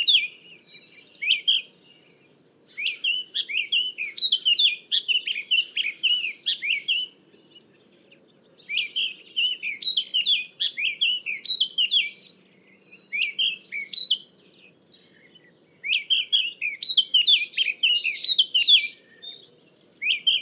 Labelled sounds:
Eurasian Blackcap (Sylvia atricapilla)
- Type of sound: song